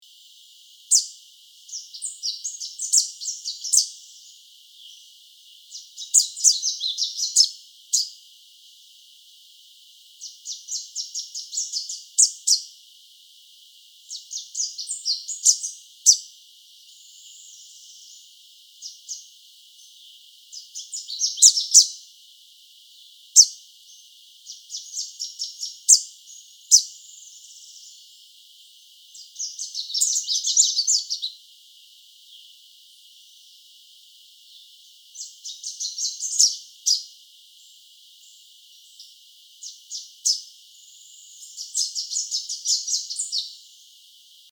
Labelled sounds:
Rufous-capped Warbler (Basileuterus rufifrons)
- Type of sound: call
- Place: Parque Natural Gallineral, San Gil, Santander, Colombia
- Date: 2008-08-02 09:20